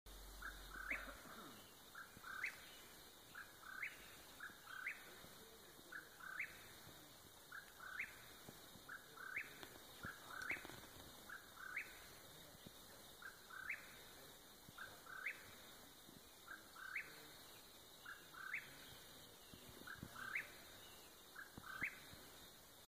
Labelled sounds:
Mexican Whip-poor-will (Antrostomus arizonae)
- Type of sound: song
- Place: Silver City, Grant County, New Mexico, United States
- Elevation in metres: 2100
- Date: 2015-06-17 20:30